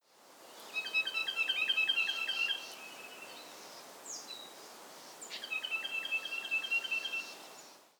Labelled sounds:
Krüper's Nuthatch (Sitta krueperi)
- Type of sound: song
- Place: Pozantı, Adana, Turkey
- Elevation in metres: 1700
- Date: 2020-12-17 09:10